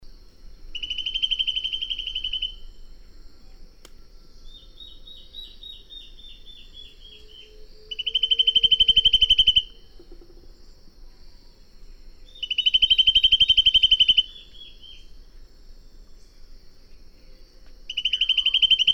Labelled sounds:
Trilling Gnatwren (Ramphocaenus melanurus)
- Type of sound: song
- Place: Serra dos Carajás. Grota Funda road, Brazil
- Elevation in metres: 240
- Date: 2005-10-29 08:38